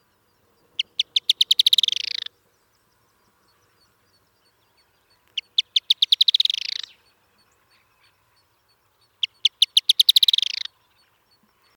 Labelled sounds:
Firewood-gatherer (Anumbius annumbi)
- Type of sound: song